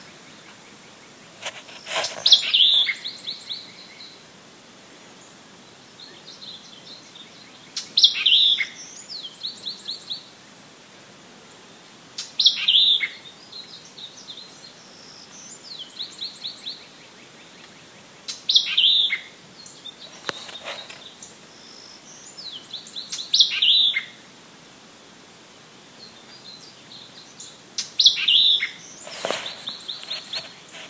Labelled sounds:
White-eyed Vireo (Vireo griseus)
- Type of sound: song
- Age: adult
- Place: CR 387, Merkel, Taylor County, Texas, United States
- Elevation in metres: 600
- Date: 2019-05-04 15:00
- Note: Amplified. In an isolated area of tall live oak trees near a tank and pond